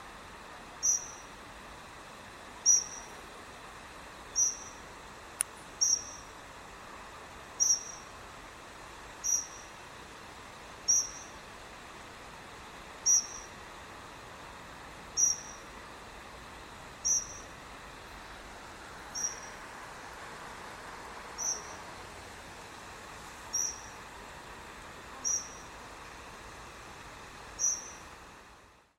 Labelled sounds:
Dunnock (Prunella modularis)
- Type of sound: begging call